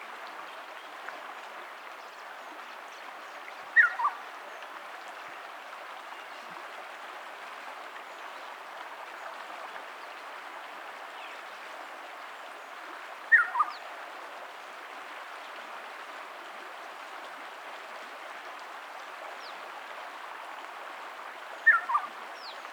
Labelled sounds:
Black-headed Oriole (Oriolus larvatus)
- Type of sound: song